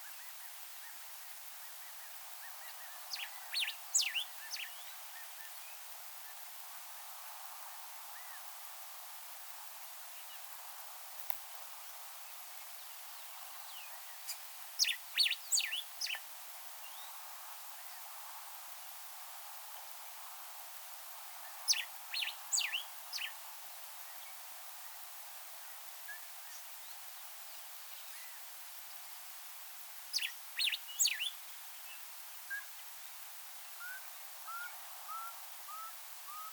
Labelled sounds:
Diuca Finch (Diuca diuca)
- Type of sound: begging call